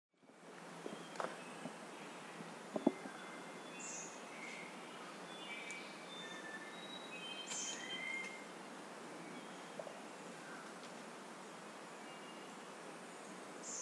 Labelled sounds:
Ruddy-capped Nightingale-Thrush (Catharus frantzii)
- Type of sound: call
- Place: Oaxaca-Tuxtepec Highway, above Valle Nacional, Oaxaca, Mexico
- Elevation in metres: 1600
- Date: 2017-12-23 07:00
- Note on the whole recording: Natural Hermit Thrush and Veery-like "rhee?" calls from several unseen birds near ground in subtropical cloudforest. Too early to see much in the understory, but movement near ground noted